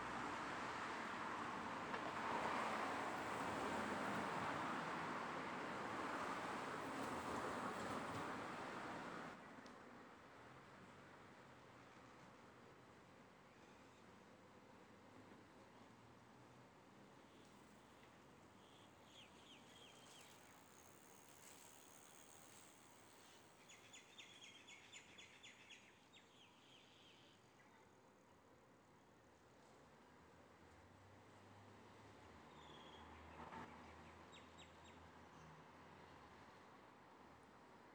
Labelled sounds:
Common Myna (Acridotheres tristis)
- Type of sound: song